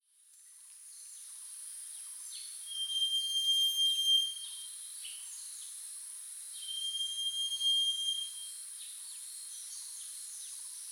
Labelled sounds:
Green Cochoa (Cochoa viridis)
- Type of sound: song
- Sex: female
- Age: adult
- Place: Doi Suthep-Pui NP, Thailand
- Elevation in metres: 1600
- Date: 2022-04-09 11:00